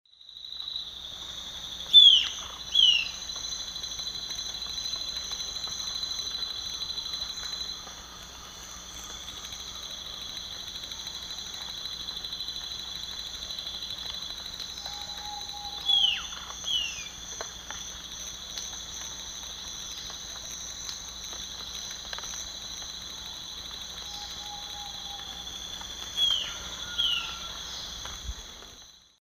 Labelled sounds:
Ringed Antpipit (Corythopis torquatus)
- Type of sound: song
- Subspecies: sarayacuensis
- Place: Sucumbíos: 'La Selva Jungle Lodge', n bank Río Napo, Ecuador
- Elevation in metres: 220